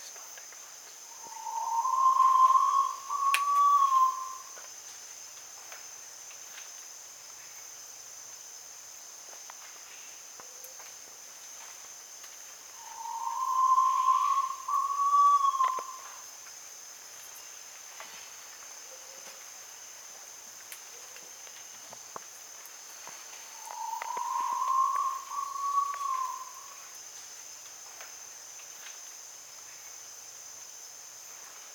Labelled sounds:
Sulawesi Pitta (Erythropitta celebensis)
- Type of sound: call
- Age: adult
- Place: Dumoga Timur, Bolaang Mongondow Regency, North Sulawesi, Indonesia
- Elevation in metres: 120
- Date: 2022-09-12 10:00
- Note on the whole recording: Natural vocalizations from single individual in forest at Tambun Maleo Sanctuary